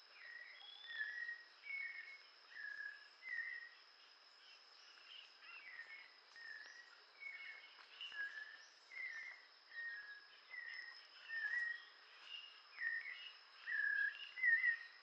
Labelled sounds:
White-necked Thrush (Turdus albicollis)
- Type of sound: song